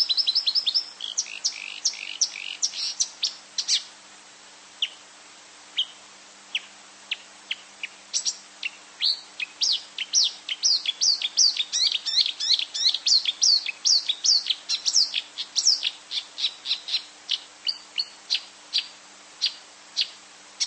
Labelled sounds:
Marsh Warbler (Acrocephalus palustris)
- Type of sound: song